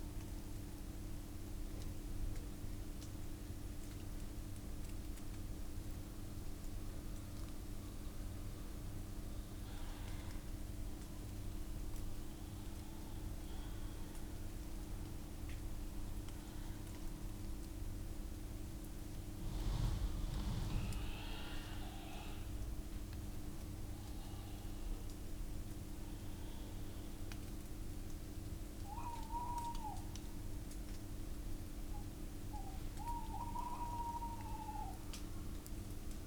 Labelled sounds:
Tawny Owl (Strix aluco)
- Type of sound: call